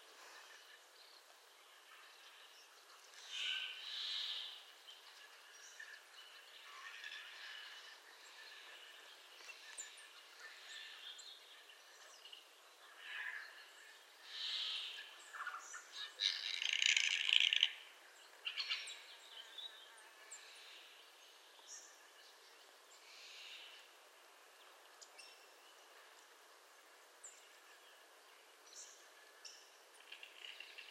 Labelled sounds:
Steller's Jay (Cyanocitta stelleri)
- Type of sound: call